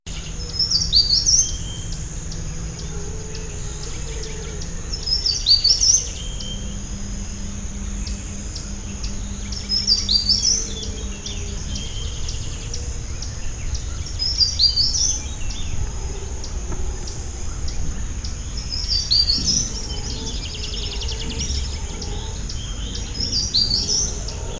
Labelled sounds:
Isthmian Wren (Cantorchilus elutus)
- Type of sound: song
- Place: Finca Bayano (La Jagua Marsh), Panama
- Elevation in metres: 0
- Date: 2018-01-19 06:35